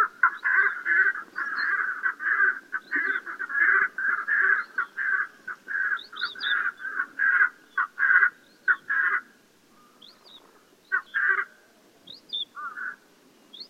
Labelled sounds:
White-bellied Bustard (Eupodotis senegalensis)
- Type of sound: song